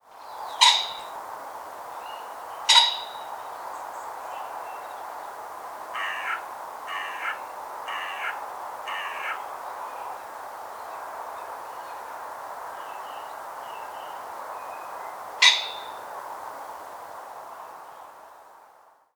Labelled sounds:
Common Pheasant (Phasianus colchicus)
- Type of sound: call
- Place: Coombe Abbey Country park, Coventry, West Midlands, England, United Kingdom
- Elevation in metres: 80
- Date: 2021-03-07 18:30